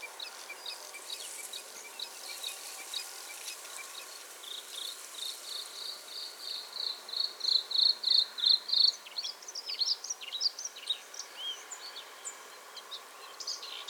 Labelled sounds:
Bluethroat (Luscinia svecica)
- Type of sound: song